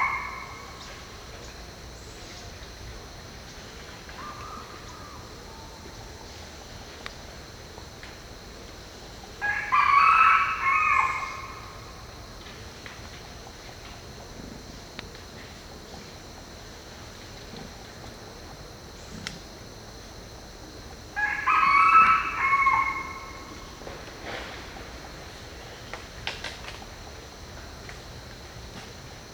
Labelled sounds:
Red Junglefowl (Gallus gallus)
- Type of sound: song